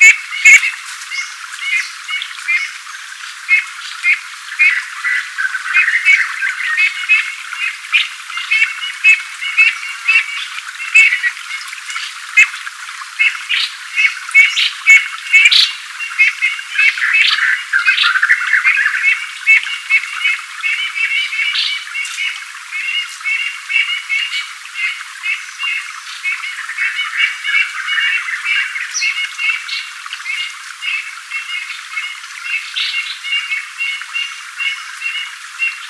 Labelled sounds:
Tanzanian Illadopsis (Illadopsis distans)
- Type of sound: call